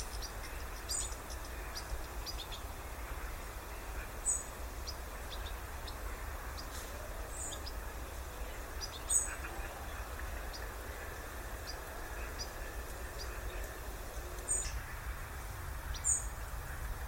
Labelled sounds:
European Goldfinch (Carduelis carduelis)
- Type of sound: begging call